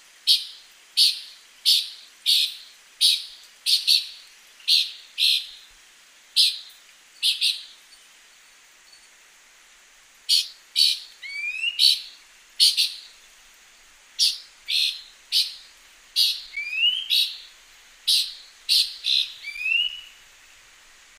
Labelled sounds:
Horsfield's Babbler (Malacocincla sepiaria)